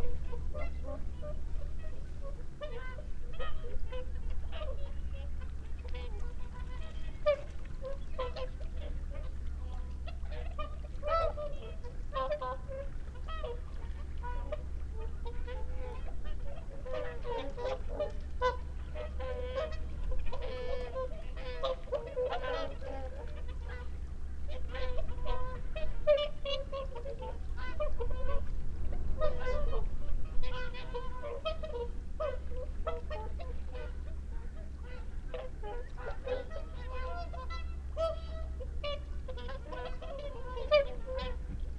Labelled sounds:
Whooper Swan (Cygnus cygnus)